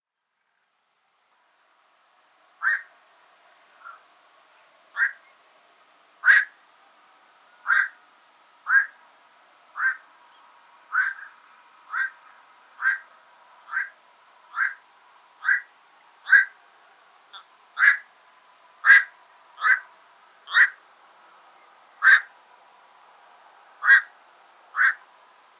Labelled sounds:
Black-crowned Night Heron (Nycticorax nycticorax)
- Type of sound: flight call
- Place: Área Metropolitana de Sevilla (near Isla Mayor), Sevilla, Andalucía, Spain
- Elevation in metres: 0
- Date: 2018-08-07 05:43